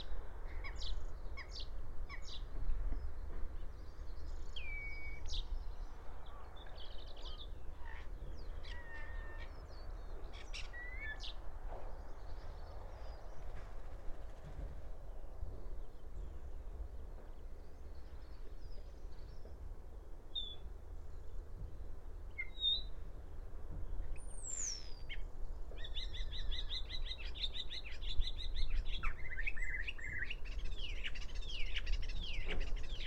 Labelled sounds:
Common Starling (Sturnus vulgaris)